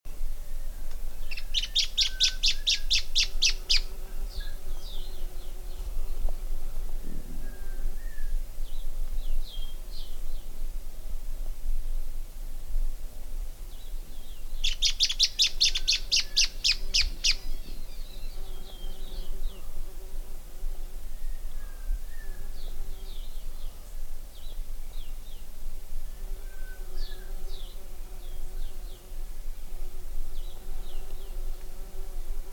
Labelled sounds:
White-throated Tyrannulet (Mecocerculus leucophrys)
- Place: Embalse del Sisga, vereda Arizona, Bosque alto andino, Colombia
- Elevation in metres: 2400
- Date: 1999-02-18